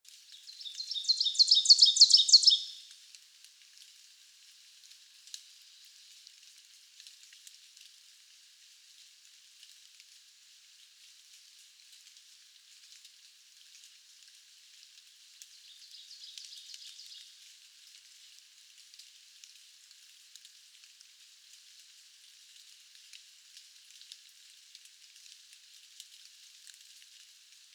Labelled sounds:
Ovenbird (Seiurus aurocapilla)
- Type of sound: song
- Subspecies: aurocapilla
- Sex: male
- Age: adult
- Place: Koomer Ridge Campground, Daniel Boone NF, Kentucky, United States
- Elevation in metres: 380
- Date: 2023-05-12 16:33
- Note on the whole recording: not seen; interval shortened at 3:27 from 1901 hours, one vesper song